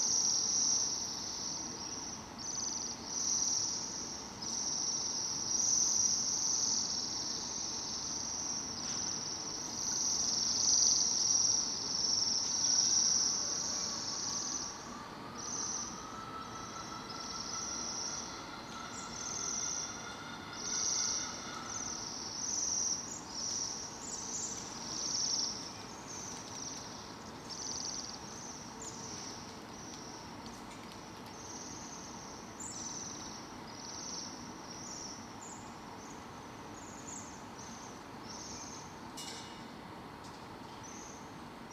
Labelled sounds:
Bohemian Waxwing (Bombycilla garrulus)